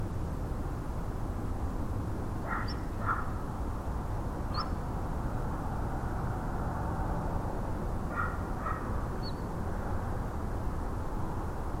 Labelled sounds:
Eurasian Coot (Fulica atra)
- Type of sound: nocturnal flight call
- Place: Fléron, Liège, Wallonie, Belgium
- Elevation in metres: 200
- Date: 2022-03-06 22:44
- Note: 3 cris, 22.44